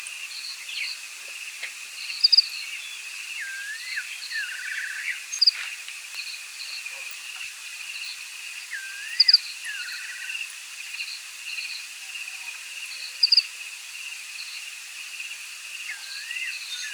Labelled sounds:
Black-shouldered Nightjar (Caprimulgus nigriscapularis)
- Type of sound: call
- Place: Nyabushozi (near Rwesirabo), Kiruhura, Western Region, Uganda
- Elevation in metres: 1300
- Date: 2021-07-20 06:20